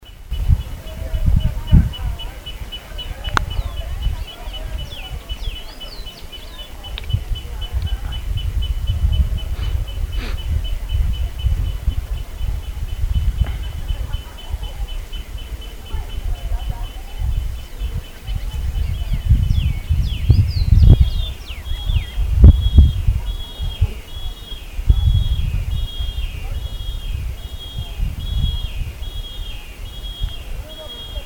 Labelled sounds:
Large-billed Seed Finch (Sporophila crassirostris)
- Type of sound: song
- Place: Quinchia, Departamento de Risaralda, Colombia
- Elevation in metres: 1650
- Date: 2012-07-21 07:21